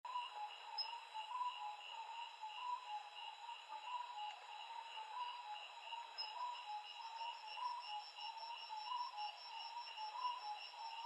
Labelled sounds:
Starred Wood Quail (Odontophorus stellatus)
- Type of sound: song
- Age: adult
- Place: Sadiri Lodge, Bolivia
- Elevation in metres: 900
- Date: 2023-11-03 19:42
- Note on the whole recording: not seen; now completely dark; different from recorded earlier